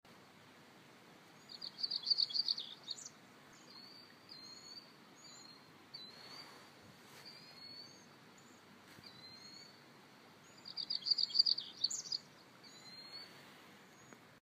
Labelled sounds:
Black-throated Grey Warbler (Setophaga nigrescens)
- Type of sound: song
- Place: Mad River Fish Hatchery, Blue Lake, Humboldt County, California, United States
- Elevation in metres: 30
- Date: 2015-05-18 16:30